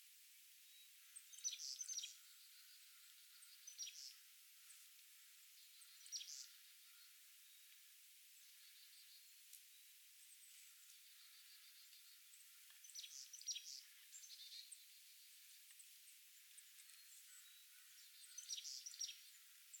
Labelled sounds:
Carolina Chickadee (Poecile carolinensis)
- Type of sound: song
- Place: Bowie Nature Park, Fairview, Williamson County, Tennessee, United States
- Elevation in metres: 280
- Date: 2019-03-27 18:00